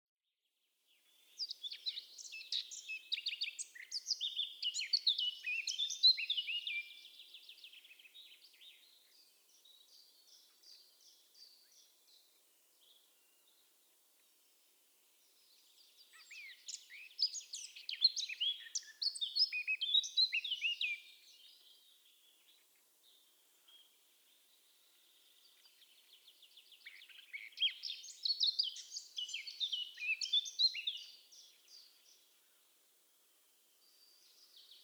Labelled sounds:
Eurasian Blackcap (Sylvia atricapilla)
- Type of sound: song
- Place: Helgøya, Ringsaker, Hedmark, Norway
- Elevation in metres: 280
- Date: 2016-05-05 07:42